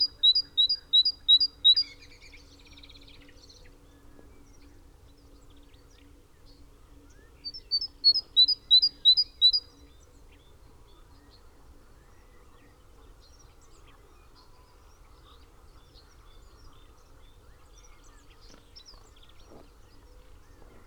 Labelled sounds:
Great Tit (Parus major)
- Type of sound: call
- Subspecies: newtoni
- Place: Great Britain (near Helperthorpe), North Yorkshire, England, United Kingdom
- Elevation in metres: 80
- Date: 2019-03-22 05:55